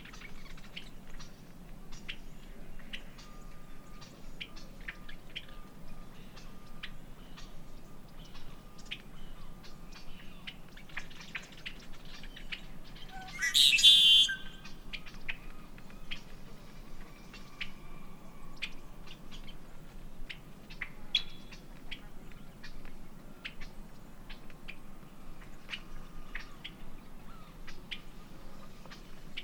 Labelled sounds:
Red-winged Blackbird (Agelaius phoeniceus)